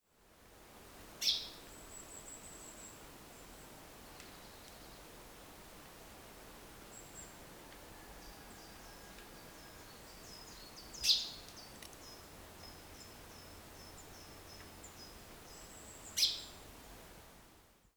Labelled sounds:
Common Chaffinch (Fringilla coelebs)
- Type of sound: call
- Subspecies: africana
- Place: Ain Soltane, Ghardimaou, Jendouba, Tunisia
- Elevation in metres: 900
- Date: 2015-11-13 09:20